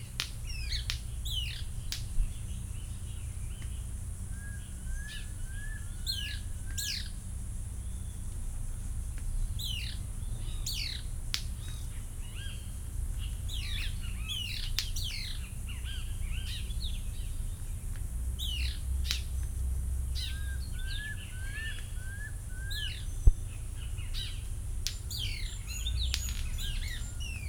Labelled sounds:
Golden-collared Manakin (Manacus vitellinus)
- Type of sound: song